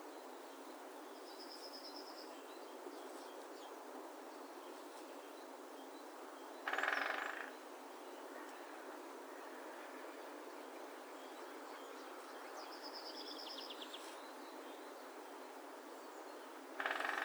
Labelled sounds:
Lesser Spotted Woodpecker (Dryobates minor)
- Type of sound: drumming